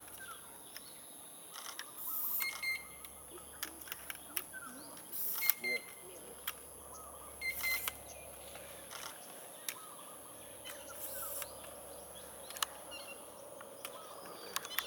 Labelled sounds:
Chestnut-winged Cuckoo (Clamator coromandus)
- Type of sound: call, song
- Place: Lorong halus, 2nd Bridge To Serangoon Island (East Entrance) (near Singapore), Singapore
- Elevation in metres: 10
- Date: 2019-02-02 09:40
- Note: This migrant bird has been sighted at this habitat for the past few weeks . Another partner seen in the vicinity when this call was recorded